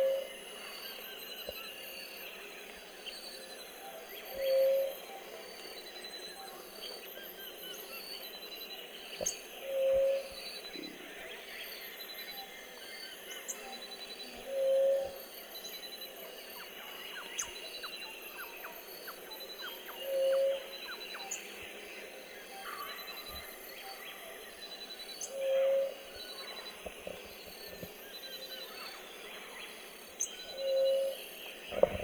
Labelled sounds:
Grey-fronted Dove (Leptotila rufaxilla)
- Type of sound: song